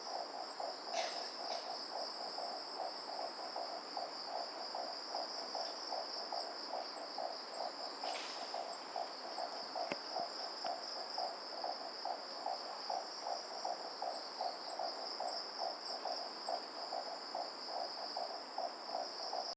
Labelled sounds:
Large-tailed Nightjar (Caprimulgus macrurus)